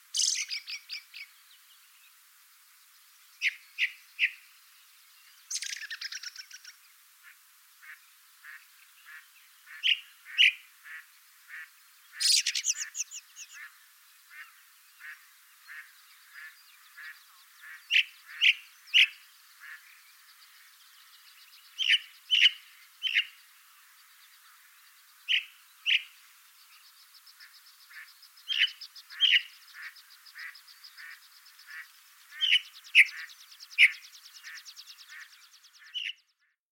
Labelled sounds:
Ring Ouzel (Turdus torquatus)
- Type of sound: song